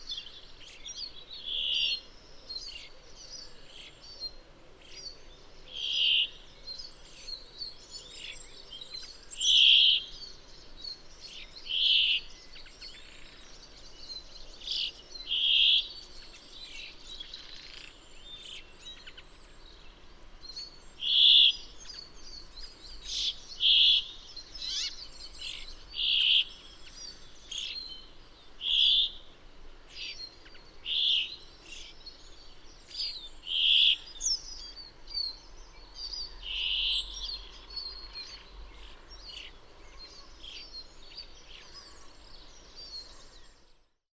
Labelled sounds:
Brambling (Fringilla montifringilla)
- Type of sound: song